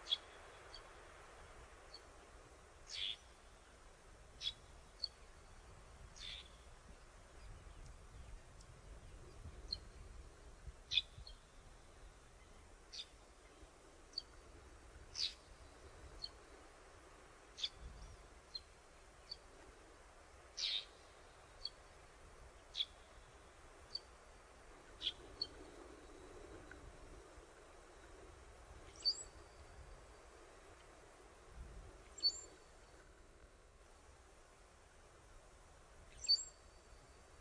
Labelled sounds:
Screaming Cowbird (Molothrus rufoaxillaris)